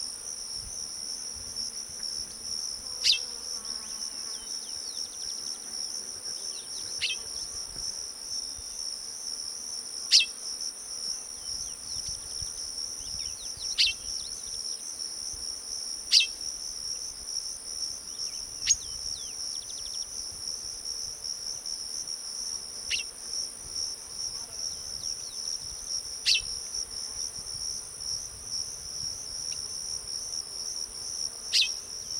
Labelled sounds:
Red-breasted Blackbird (Leistes militaris)
- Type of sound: call